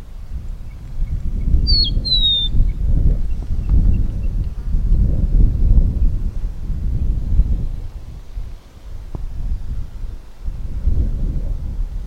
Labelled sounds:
Rufous-naped Lark (Mirafra africana)
- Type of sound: call